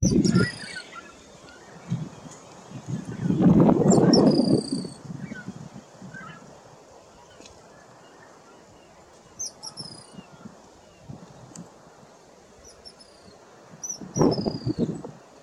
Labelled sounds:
Straneck's Tyrannulet (Serpophaga griseicapilla)
- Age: adult
- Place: Rincón de los Ciervos, Departamento de Artigas, Uruguay
- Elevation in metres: 60
- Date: 2021-08-19 16:00